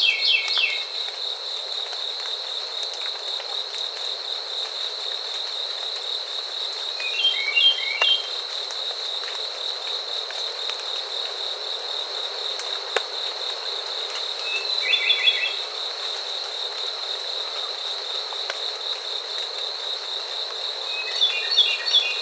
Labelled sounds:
Ryukyu Robin (Larvivora komadori)
- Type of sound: song